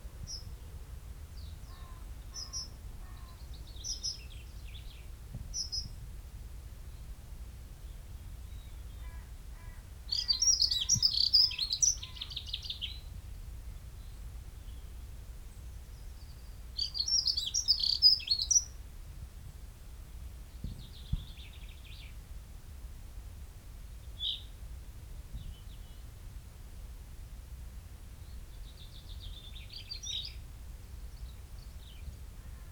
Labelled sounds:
Dunnock (Prunella modularis)
- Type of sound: call, song
- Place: Ryedale District (near West Lutton), North Yorkshire, England, United Kingdom
- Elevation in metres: 100
- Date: 2016-03-11 07:11
- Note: Dunnock call and song ... not filtered ... open lavalier mics clipped to hedge ... background noise ... time edited